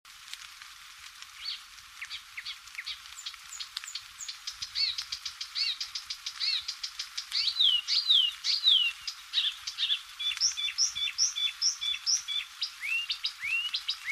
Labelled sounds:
Marsh Warbler (Acrocephalus palustris)
- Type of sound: song
- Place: Almnäs, Hjo, Västergötland, Sweden
- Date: 1994-06-18
- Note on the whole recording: Possible Hybrid Marsh/Blyth´s Warbler. Recorded in soft rain. Same as XC29646